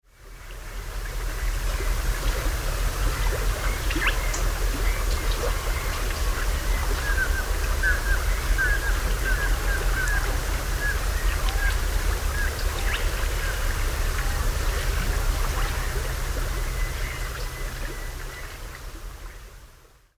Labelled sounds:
Spotted Crake (Porzana porzana)
- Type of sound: flight call
- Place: Östhammar, Uppsala län, Sweden
- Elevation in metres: 0
- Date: 2019-04-26 23:00